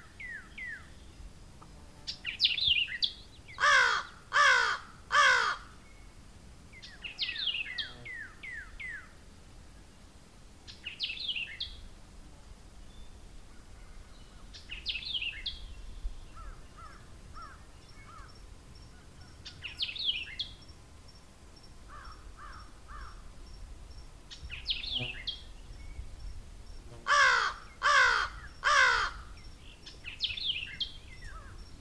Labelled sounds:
White-eyed Vireo (Vireo griseus)
- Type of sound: song